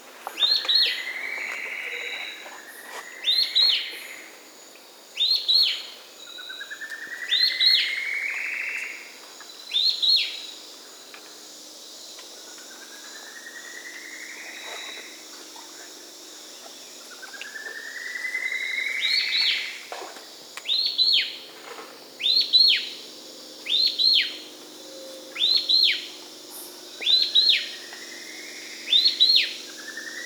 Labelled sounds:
Dot-backed Antbird (Hylophylax punctulatus)
- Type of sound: song
- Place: Atalaia do Norte, State of Amazonas, Brazil
- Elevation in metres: 80
- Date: 2019-01-15 08:00